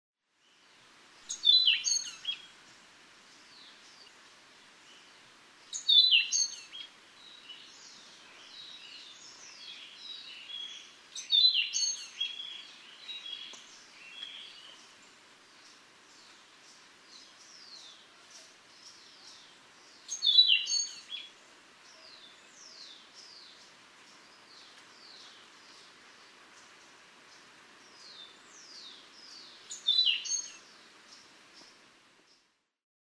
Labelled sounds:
Orange-billed Nightingale-Thrush (Catharus aurantiirostris)